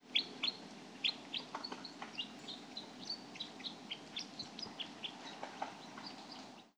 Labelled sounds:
Red Crossbill (Loxia curvirostra)
- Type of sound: flight call
- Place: Baggböle, Umeå, Västerbottens län, Sweden
- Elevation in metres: 10
- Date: 2022-02-03 13:00